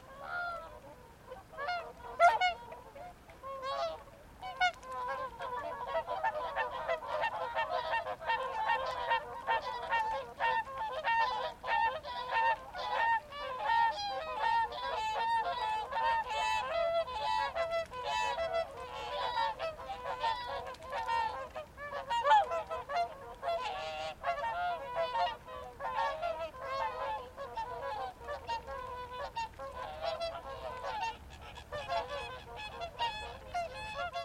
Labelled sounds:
Whooper Swan (Cygnus cygnus)